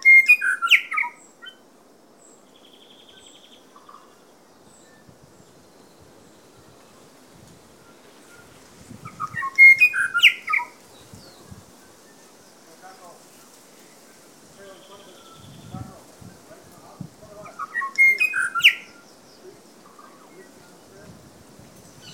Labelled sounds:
New Zealand Bellbird (Anthornis melanura)
- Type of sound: song